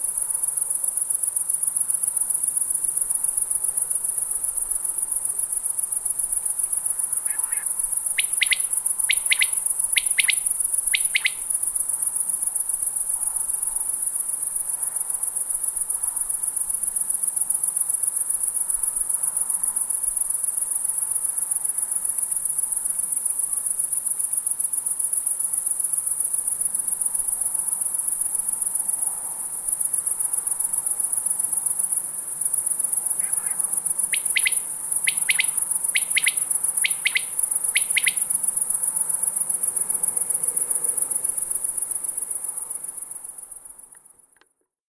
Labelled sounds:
Common Quail (Coturnix coturnix)
- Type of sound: song